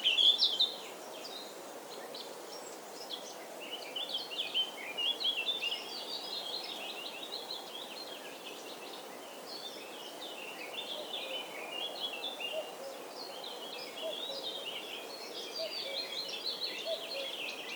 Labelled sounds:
Eurasian Blackcap (Sylvia atricapilla)